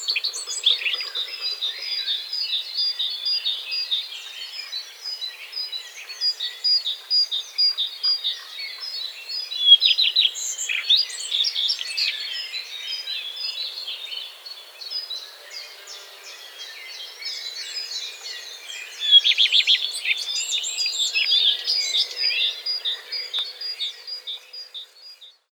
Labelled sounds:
Common Redstart (Phoenicurus phoenicurus)
- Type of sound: song